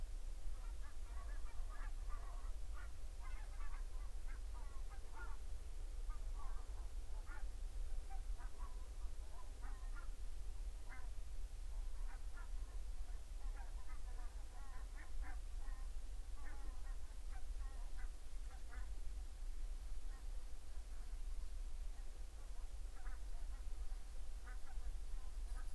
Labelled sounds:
Barnacle Goose (Branta leucopsis)
- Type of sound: nocturnal flight call
- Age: adult
- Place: Kristinelund, Mörbylånga Municipality, Kalmar län, Sweden
- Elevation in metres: 20
- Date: 2022-05-16 01:50